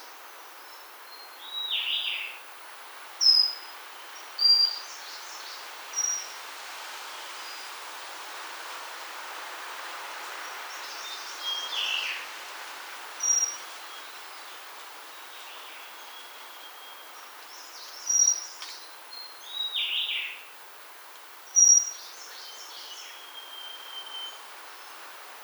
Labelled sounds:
Pygmy Cupwing (Pnoepyga pusilla)
- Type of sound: song